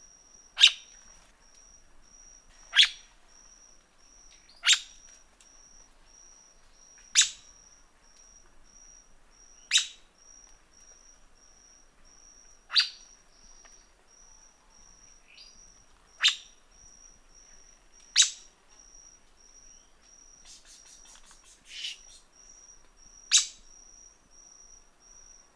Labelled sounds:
Chestnut-crowned Gnateater (Conopophaga castaneiceps)
- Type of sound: call